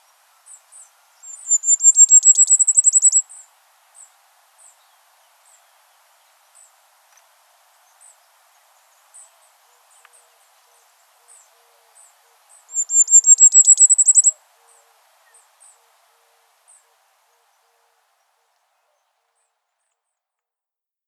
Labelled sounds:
Common Firecrest (Regulus ignicapilla)
- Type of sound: song
- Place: Carloforte, Provincia di Carbonia-Iglesias, Sardegna, Italy
- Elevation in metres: 50
- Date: 2017-05-11 09:00